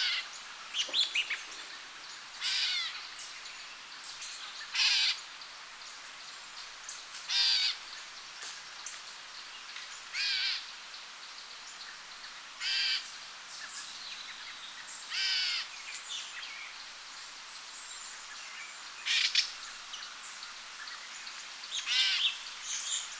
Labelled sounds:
Grey Catbird (Dumetella carolinensis)
- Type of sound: call